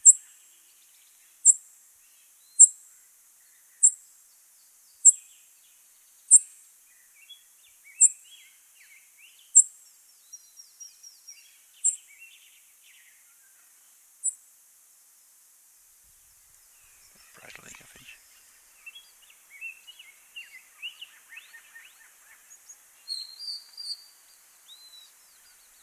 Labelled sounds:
Buff-bridled Inca Finch (Incaspiza laeta)